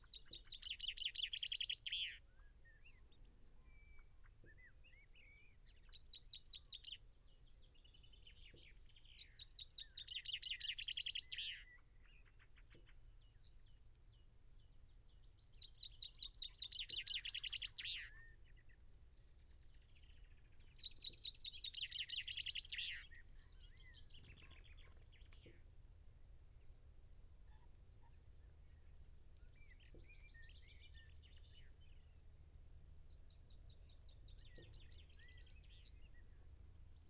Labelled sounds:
Common Chaffinch (Fringilla coelebs)
- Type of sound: song
- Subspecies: coelebs
- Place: Ryedale District (near Helperthorpe), North Yorkshire, England, United Kingdom
- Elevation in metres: 80
- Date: 2018-04-09 04:59